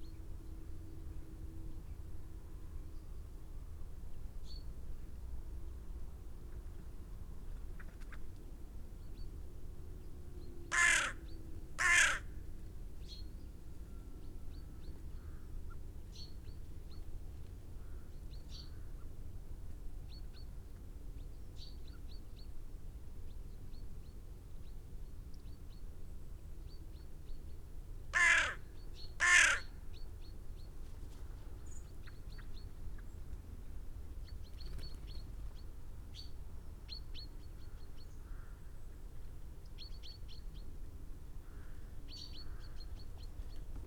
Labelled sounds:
Carrion Crow (Corvus corone)